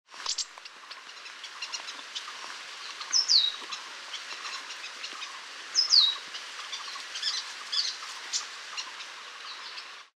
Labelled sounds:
Striated Yuhina (Staphida castaniceps)
- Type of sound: call
- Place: Eagle Nest, Sessni area and lower, Arrunachal Pradesh, India
- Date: 2018-04-02 09:00